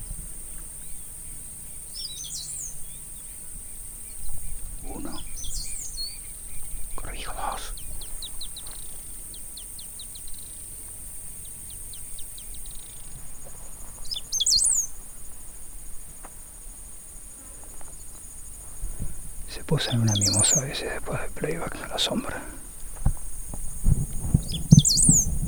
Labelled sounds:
Ibera Seedeater (Sporophila digiacomoi)
- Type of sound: song